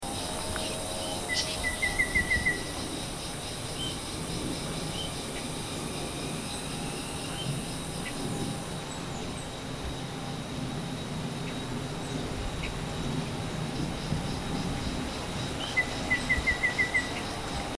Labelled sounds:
Golden Babbler (Cyanoderma chrysaeum)
- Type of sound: song
- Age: adult
- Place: Telecom loop. Fraser's Hill (Bukit Fraser), Pahang, Malaysia
- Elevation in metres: 1300
- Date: 2022-06-02 07:00